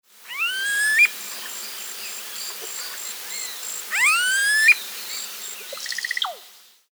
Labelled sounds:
Smooth-billed Ani (Crotophaga ani)
- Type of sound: call
- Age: adult
- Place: Iranduba, Amazonas, Brazil
- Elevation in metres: 50
- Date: 2021-03-07 09:30
- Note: Individual was in the middle of a cassava (Manihot esculenta) plantation, with a group of about 6 individuals. They were all hiding from the scorching sun. Very calm and quiet behavior